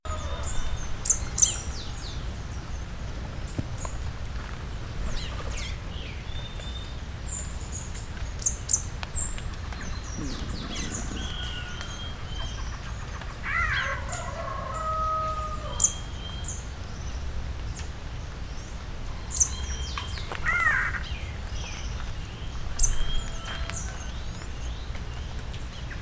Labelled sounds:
Chestnut-capped Warbler (Basileuterus delattrii)
- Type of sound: call
- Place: El Valle de Antón, Coclé Province, Panama
- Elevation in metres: 600
- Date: 2017-09-24 07:19